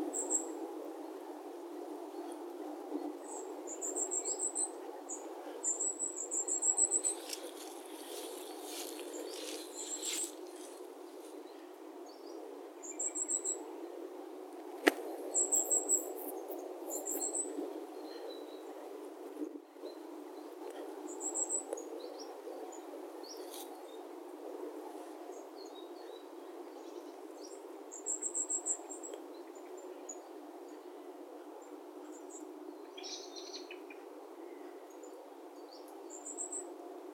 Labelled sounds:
Goldcrest (Regulus regulus)
- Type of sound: call